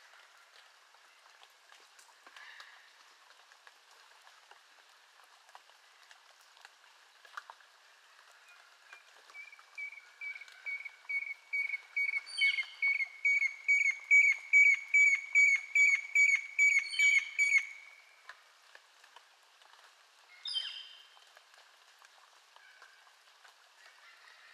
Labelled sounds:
Eared Quetzal (Euptilotis neoxenus)
- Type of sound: song